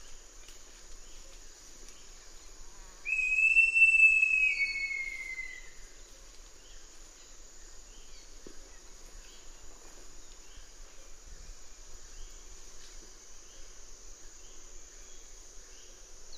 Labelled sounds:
Long-tailed Hawk (Urotriorchis macrourus)
- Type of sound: call